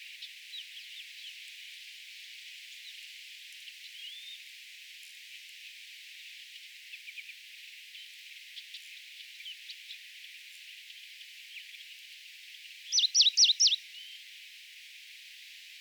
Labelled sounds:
Dusky Warbler (Phylloscopus fuscatus)
- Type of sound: song